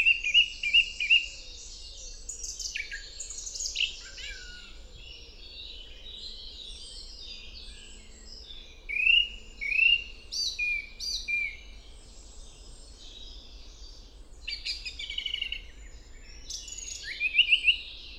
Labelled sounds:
Song Thrush (Turdus philomelos)